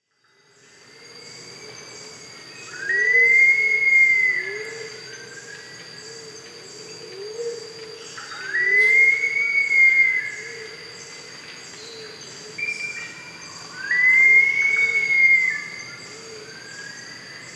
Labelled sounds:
Green-backed Kingfisher (Actenoides monachus)
- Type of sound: song
- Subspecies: monachus
- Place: Sulawesi: Tangkoko lowlands, Indonesia
- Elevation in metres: 30
- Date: 2018-05-04 05:30